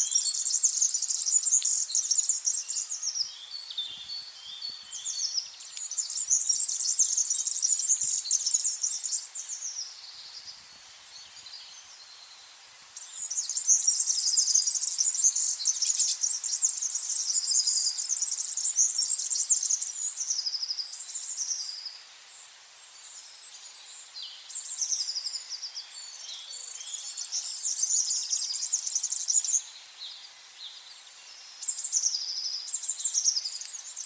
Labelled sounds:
European Serin (Serinus serinus)
- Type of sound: song